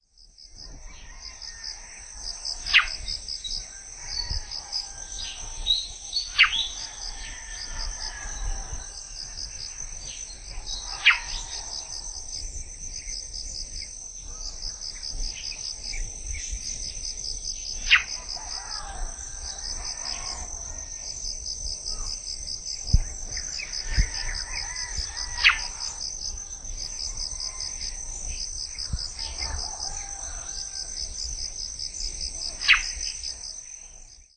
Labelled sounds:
Tawny Grassbird (Cincloramphus timoriensis)
- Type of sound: call
- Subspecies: alopex
- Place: Tabunan, Cebu, Philippines
- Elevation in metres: 500
- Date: 2014-03-02 07:00